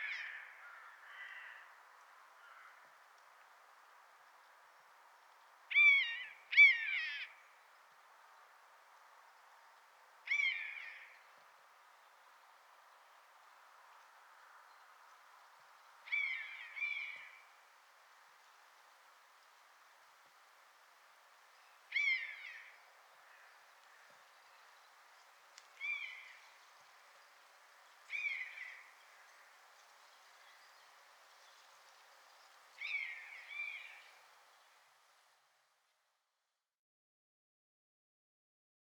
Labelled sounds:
Common Buzzard (Buteo buteo)
- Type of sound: flight call